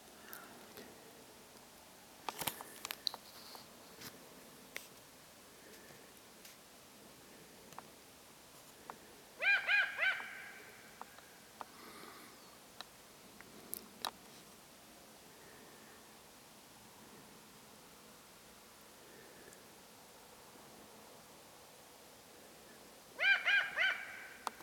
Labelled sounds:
Eurasian Eagle-Owl (Bubo bubo)
- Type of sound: call